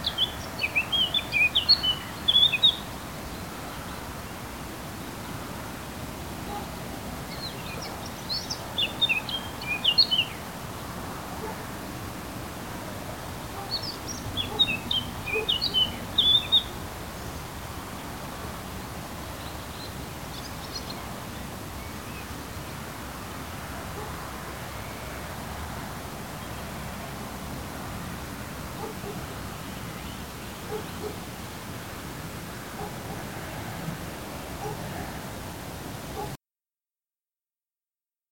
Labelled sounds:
Eurasian Blackcap (Sylvia atricapilla)
- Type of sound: song